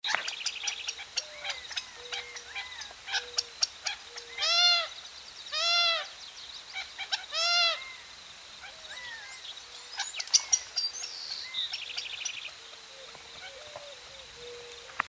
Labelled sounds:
Gambel's Quail (Callipepla gambelii)
- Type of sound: call
- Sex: female, male
- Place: Amargosa Valley, Nye County, Nevada, United States
- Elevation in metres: 650
- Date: 2019-05-13 06:30
- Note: About 40ft away in mix o quail bush and mesquite